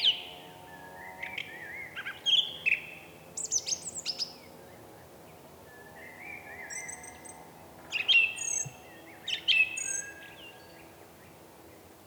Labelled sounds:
Song Thrush (Turdus philomelos)
- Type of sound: song